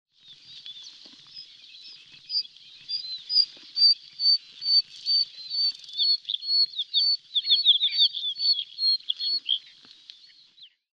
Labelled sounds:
Desert Cisticola (Cisticola aridulus)
- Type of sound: song
- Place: Engikaret Lark plains, Arusha, Tanzania
- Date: 2019-10-30 08:30